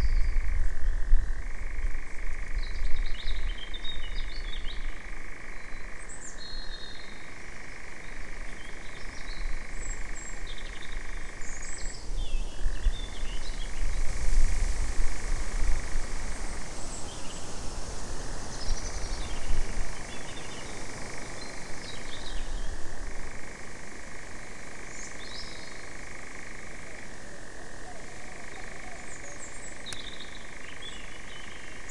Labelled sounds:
European Nightjar (Caprimulgus europaeus)